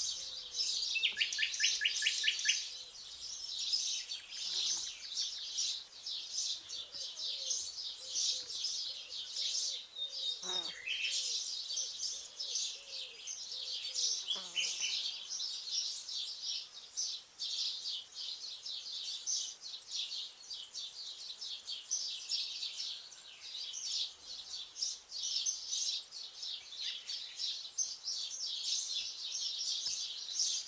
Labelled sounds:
House Sparrow (Passer domesticus)